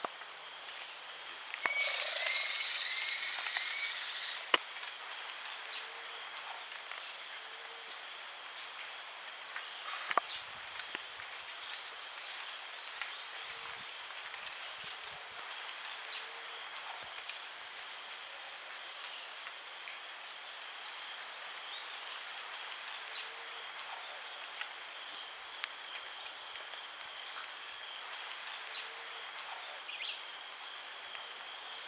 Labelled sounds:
Ceara Gnateater (Conopophaga cearae)
- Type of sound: call
- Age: adult
- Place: Serra de Baturité, Ceará, Brazil
- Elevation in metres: 800
- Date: 2022-03-17 08:00
- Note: Several calls from single individual in tall shrubs near trail